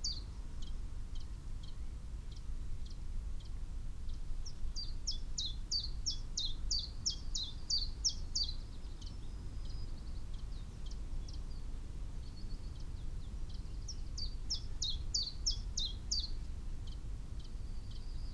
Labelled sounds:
Common Chiffchaff (Phylloscopus collybita)
- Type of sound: song